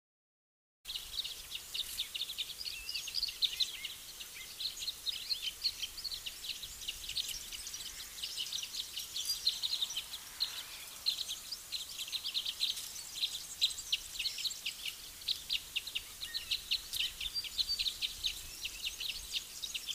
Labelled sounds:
Red Crossbill (Loxia curvirostra)